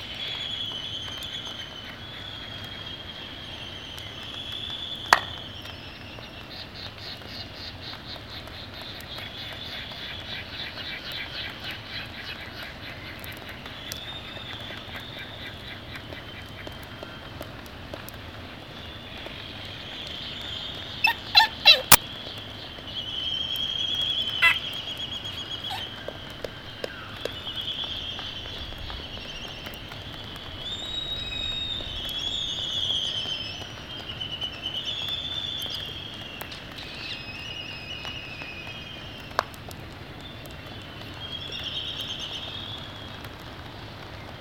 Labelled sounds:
Laysan Albatross (Phoebastria immutabilis)